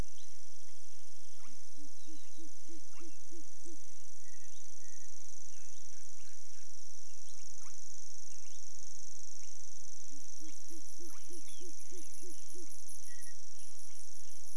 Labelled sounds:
Short-eared Owl (Asio flammeus)
- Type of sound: flight call, song
- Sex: male
- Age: adult
- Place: Lawki Swamp, Biebrza NP, Gm. Trzcianne, moniecki, podlaskie, Poland
- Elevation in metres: 100
- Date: 2020-06-16 02:20
- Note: swamp, automatic record